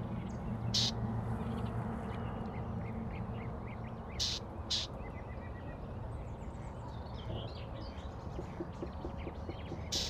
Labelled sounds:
Marsh Warbler (Acrocephalus palustris)